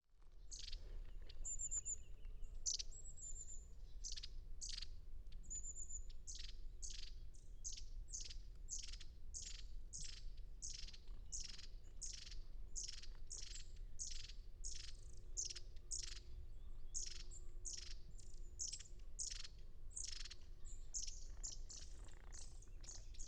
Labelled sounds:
Long-tailed Tit (Aegithalos caudatus)
- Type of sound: call, song
- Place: Laguna de Constanzana (near Bernardos), Segovia, Castilla y León, Spain
- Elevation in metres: 800
- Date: 2022-02-21 18:30